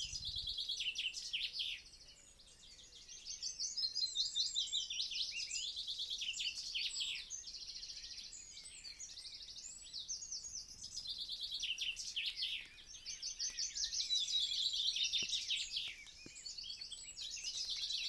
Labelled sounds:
Common Chaffinch (Fringilla coelebs)
- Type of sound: song